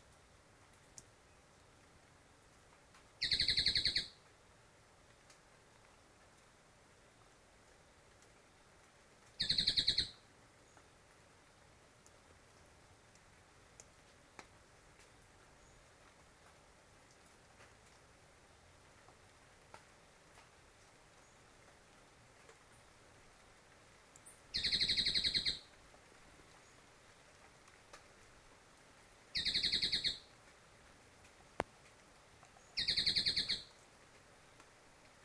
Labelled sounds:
Silvery-fronted Tapaculo (Scytalopus argentifrons)
- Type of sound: song